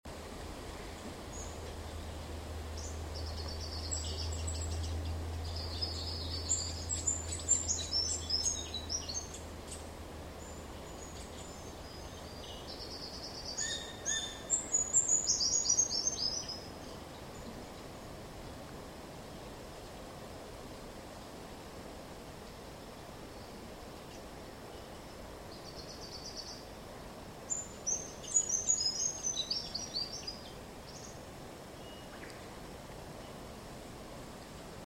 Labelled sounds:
Rufous Fantail (Rhipidura rufifrons)
- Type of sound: song
- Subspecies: intermedia
- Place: Cassowary House, Kuranda, Queensland, Australia
- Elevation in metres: 360
- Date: 2014-05-11 07:30
- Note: The typical high-pitched song, this species is a winter visitor here, arrives in early May, maybe dispersing from higher altitudes or coming up from the south